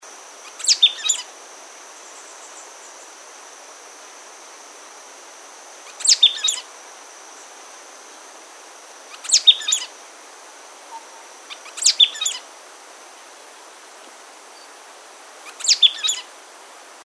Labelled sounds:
Chestnut-breasted Chlorophonia (Chlorophonia pyrrhophrys)
- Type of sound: call
- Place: Tandayapa Valley, Pichincha, Ecuador
- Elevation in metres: 1930
- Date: 2000-12-07 09:30
- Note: Calls from female